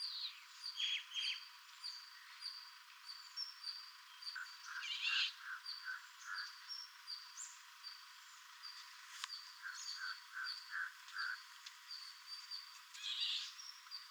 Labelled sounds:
Indian Golden Oriole (Oriolus kundoo)
- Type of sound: call